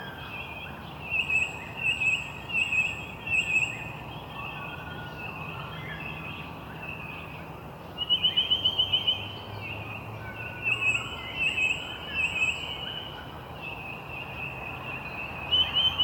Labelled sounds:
Noisy Miner (Manorina melanocephala)
- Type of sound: dawn song
- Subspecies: melanocephala
- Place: Aspley, Brisbane City, Queensland, Australia
- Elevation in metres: 30
- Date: 2020-09-15 05:10